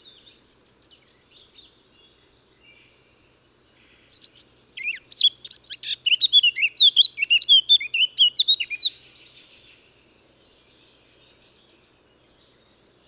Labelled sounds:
Eurasian Blackcap (Sylvia atricapilla)
- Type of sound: song